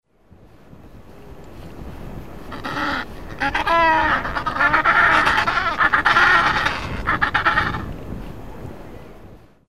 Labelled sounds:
Adelie Penguin (Pygoscelis adeliae)
- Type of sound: song
- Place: Petermann, Antarctic Peninsula, Antarctica
- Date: 2000-12-08